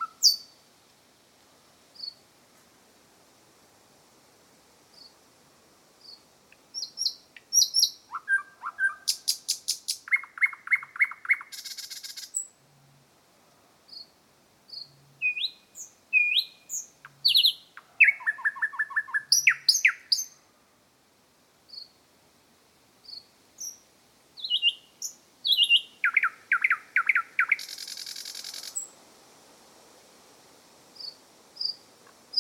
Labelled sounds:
Thrush Nightingale (Luscinia luscinia)
- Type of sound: song